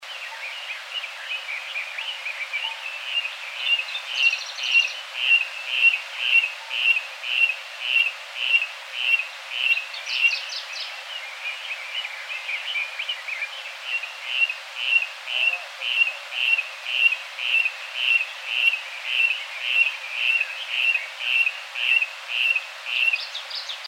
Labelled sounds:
Sichuan Bush Warbler (Locustella chengi)
- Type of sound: song
- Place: Hu Ping Shan NNR, Hunan province, China
- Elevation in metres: 1400
- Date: 2016-07-13 12:00